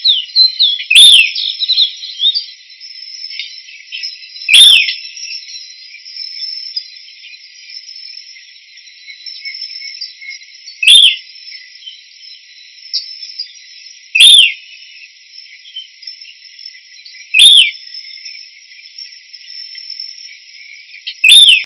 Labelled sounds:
Chestnut-bellied Seed Finch (Sporophila angolensis)
- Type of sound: song